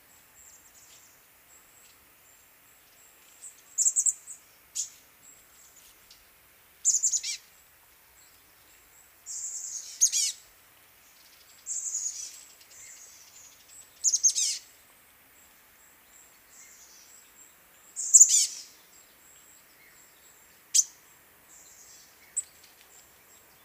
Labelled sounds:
Chestnut-backed Chickadee (Poecile rufescens)
- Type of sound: call